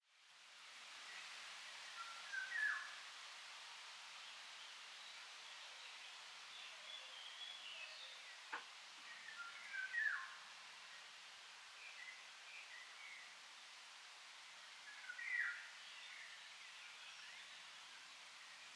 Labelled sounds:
Eurasian Golden Oriole (Oriolus oriolus)
- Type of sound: song
- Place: Rosenau, Haut-Rhin, Grand Est, France
- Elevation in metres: 240
- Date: 2020-05-16 19:30
- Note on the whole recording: Recorded with Olympus LS-P4 Filters used : High-pass filter 1000 Hz -12dB, Fade in, Fade out